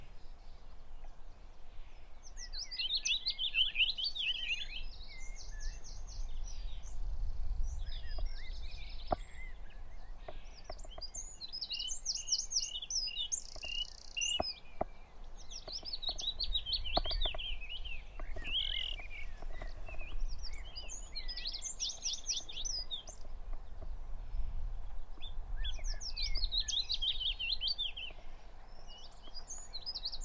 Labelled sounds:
Willow Warbler (Phylloscopus trochilus)
- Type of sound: song
- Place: Kilmichael Point, Ireland
- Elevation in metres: 10
- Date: 2021-05-26 08:30